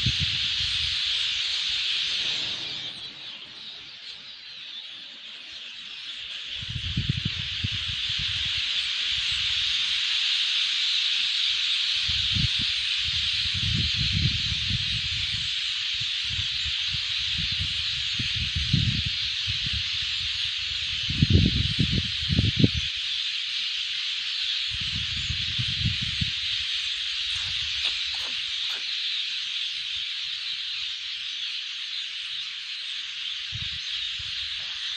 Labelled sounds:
Red-billed Quelea (Quelea quelea)
- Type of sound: song